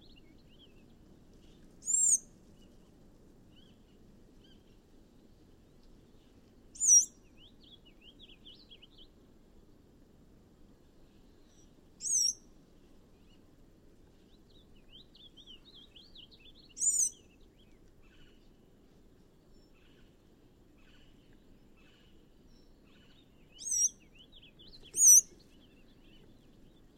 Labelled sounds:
Yellow-winged Tanager (Thraupis abbas)
- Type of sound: call